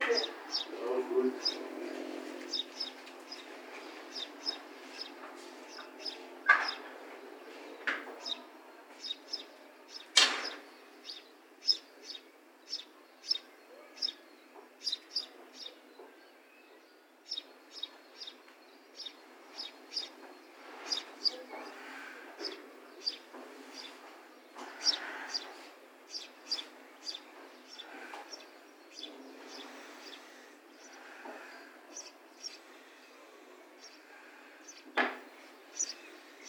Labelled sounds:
House Sparrow (Passer domesticus)
- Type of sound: alarm call, call
- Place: Bobingen / Schwettinger -in Bayern, Germany
- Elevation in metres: 516
- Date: 2021-05-16